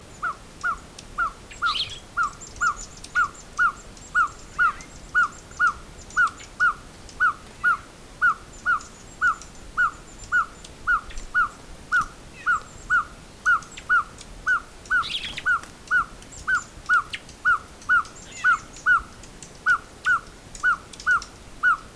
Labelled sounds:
Mountain Pygmy Owl (Glaucidium gnoma)
- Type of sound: song
- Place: Vault Mine Trail, Madera Canyon, Santa Cruz, Arizona, United States
- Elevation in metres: 2200
- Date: 2013-12-28 09:41
- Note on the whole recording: Recorded with Olympus LS-11 internal mic. In response to whistled imitation. Average toot rate = 1.962 toots/second or 118 per minute, faster than typical